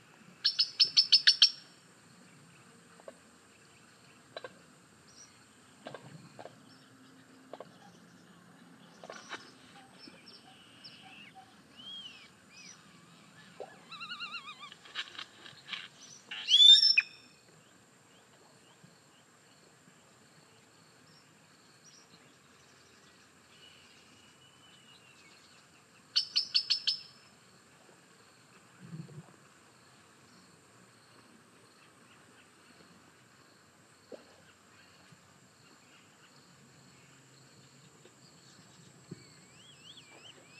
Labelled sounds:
Great-tailed Grackle (Quiscalus mexicanus)
- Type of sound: song